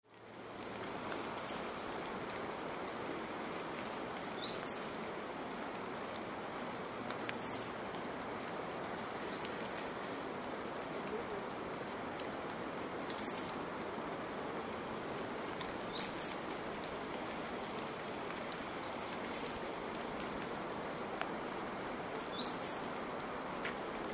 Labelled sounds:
Grey-browed Brushfinch (Arremon assimilis)
- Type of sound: song
- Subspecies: assimilis
- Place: Parque Nacional Podocarpus, San Francisco, Zamora Chinchipe, Ecuador
- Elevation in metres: 2200
- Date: 2011-10-04 06:00